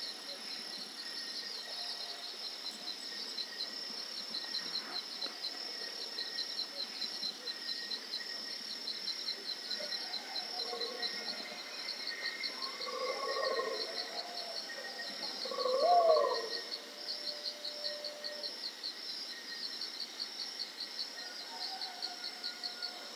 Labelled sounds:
African Wood Owl (Strix woodfordii)
- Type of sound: call